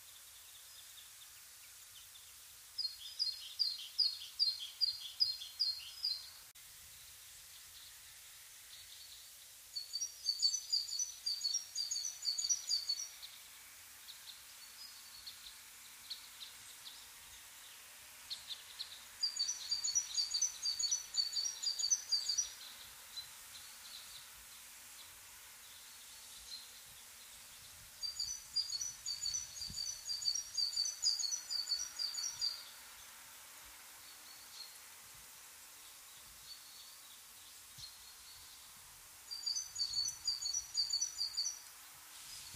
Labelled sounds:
Great Tit (Parus major)